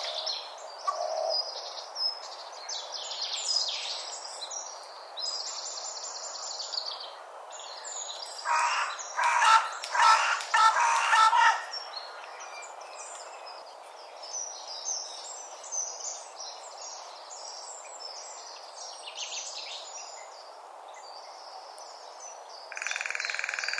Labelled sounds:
Carrion Crow (Corvus corone)